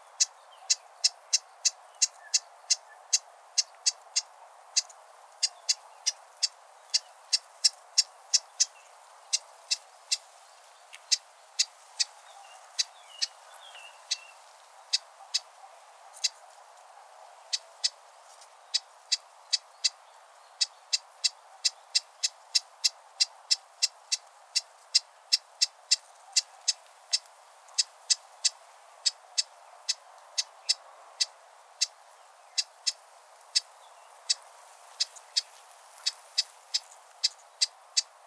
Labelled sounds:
Lanceolated Warbler (Locustella lanceolata)
- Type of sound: call